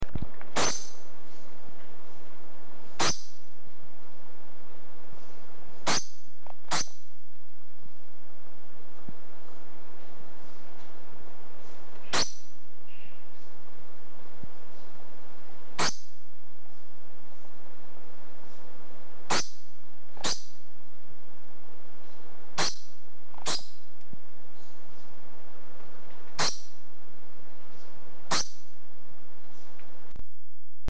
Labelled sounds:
Black-cheeked Gnateater (Conopophaga melanops)
- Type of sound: call
- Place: Reserva Ecológica de Guapiaçu, RJ, Brazil
- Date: 2007-07-03 11:25